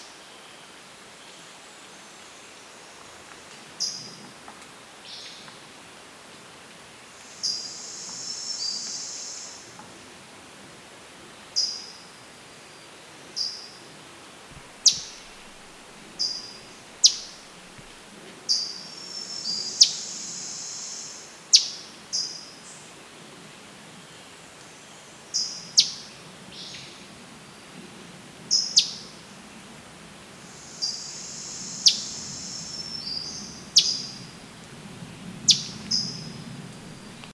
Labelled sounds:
Swainson's Warbler (Limnothlypis swainsonii)
- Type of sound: call